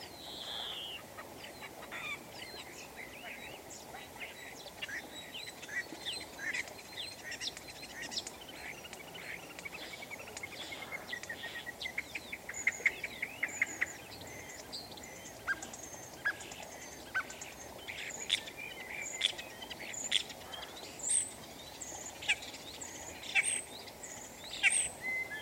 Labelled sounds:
Common Starling (Sturnus vulgaris)